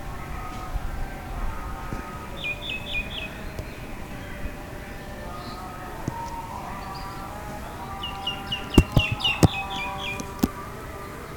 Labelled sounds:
Common Myna (Acridotheres tristis)
- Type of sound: call
- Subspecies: melanosternus
- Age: adult
- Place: Palaiyoothu, Trincomalee, Eastern Province, Sri Lanka
- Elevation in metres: 20
- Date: 2021-07-29 18:11
- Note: 0:06 swift cut at XC680904